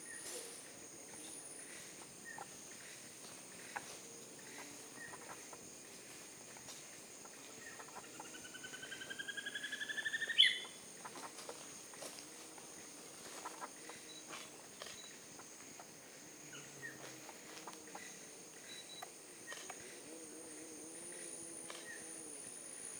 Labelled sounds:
Greyish Mourner (Rhytipterna simplex)
- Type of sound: song
- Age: adult
- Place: Manacapuru, Amazonas, Brazil
- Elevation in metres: 40
- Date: 2019-08-13 10:00